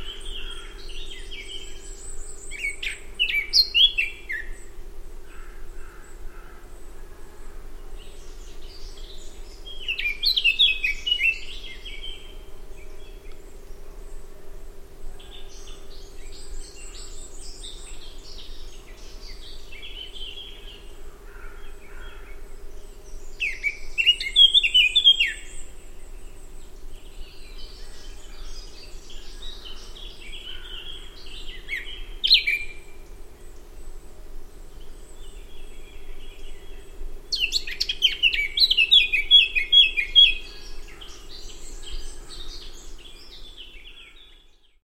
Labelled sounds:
Eurasian Blackcap (Sylvia atricapilla)
- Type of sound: song